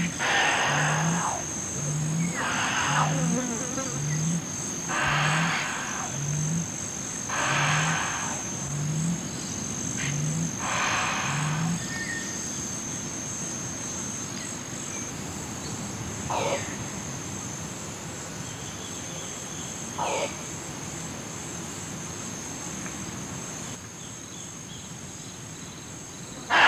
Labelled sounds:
Buff-headed Coucal (Centropus milo)
- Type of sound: call, song
- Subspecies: albidiventris
- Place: Ranongga, Western Province, Solomon Islands
- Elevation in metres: 150
- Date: 2006-12-15 06:45
- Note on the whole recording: Tape ref. B 445-458, 463, 500-507